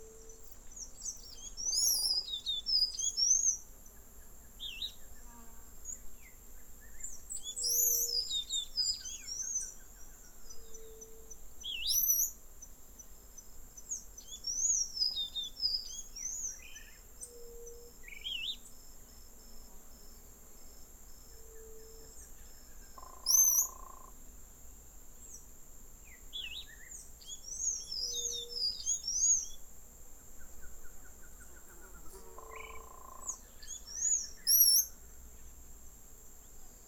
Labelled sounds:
Crested Becard (Pachyramphus validus)
- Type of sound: call
- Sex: male
- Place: Botucatu, São Paulo, Brazil
- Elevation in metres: 850
- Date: 2019-01-08 09:30